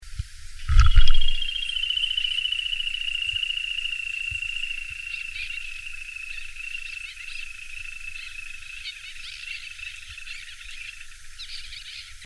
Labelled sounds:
Russet-crowned Crake (Rufirallus viridis)
- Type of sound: song
- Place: Cedro - Santa Cruz Cabrália, Bahia, Brazil
- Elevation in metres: 170
- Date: 2012-05-11 06:30
- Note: FNJV 29807 - Casa da Floresta